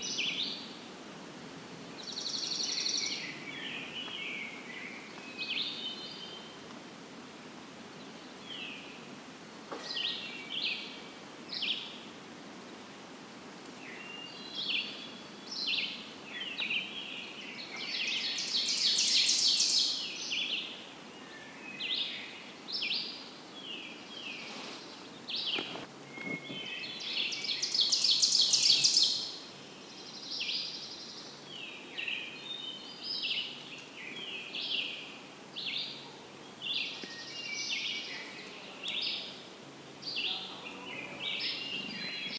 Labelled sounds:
Rose-breasted Grosbeak (Pheucticus ludovicianus)
- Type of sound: song